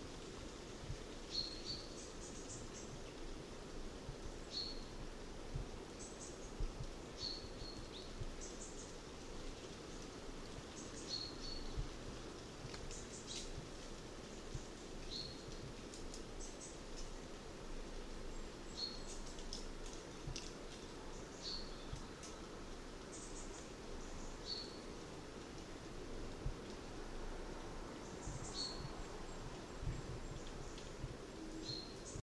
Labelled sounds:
European Robin (Erithacus rubecula)